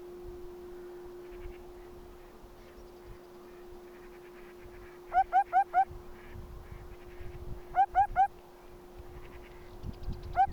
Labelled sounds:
Eurasian Hoopoe (Upupa epops)